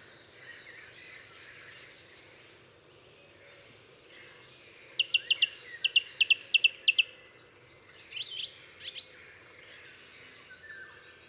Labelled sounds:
Song Thrush (Turdus philomelos)
- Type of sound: song